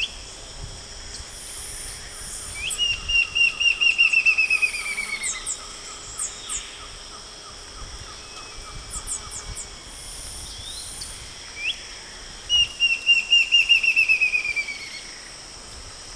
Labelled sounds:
Duida Woodcreeper (Lepidocolaptes duidae)
- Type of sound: song